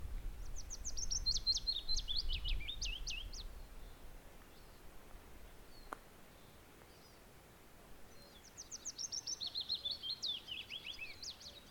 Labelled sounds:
Willow Warbler (Phylloscopus trochilus)
- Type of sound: song
- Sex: male
- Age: adult
- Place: Kinloch, Isle of Rum, Scotland, United Kingdom
- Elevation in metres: 10
- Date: 2021-05-02 09:58